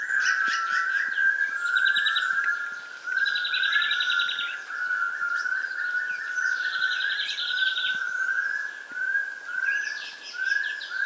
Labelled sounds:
Rufous-throated Partridge (Arborophila rufogularis)
- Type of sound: call, duet
- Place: Mae Sao, Mae Ai District, Chiang Mai, Thailand
- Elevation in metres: 2100
- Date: 2014-02-27 09:00
- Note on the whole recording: Duets of different birds, on evergreen slope below San Ju viewpoint at 2100m